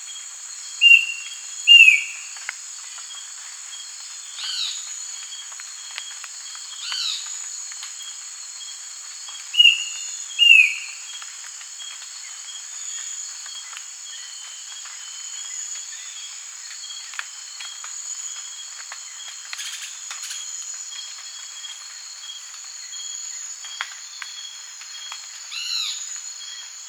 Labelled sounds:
Chestnut-backed Antbird (Poliocrania exsul)
- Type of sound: call, song
- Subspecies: maculifer
- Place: Playa de Oro, Esmeraldas Province, Ecuador
- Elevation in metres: 160
- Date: 2012-03-23 6:30